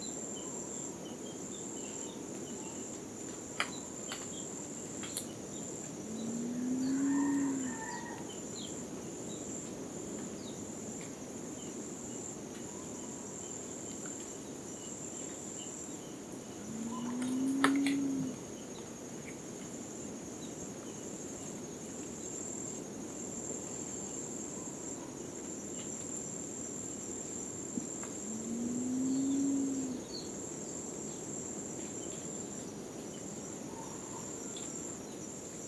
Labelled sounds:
Pacific Imperial Pigeon (Ducula pacifica)
- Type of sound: call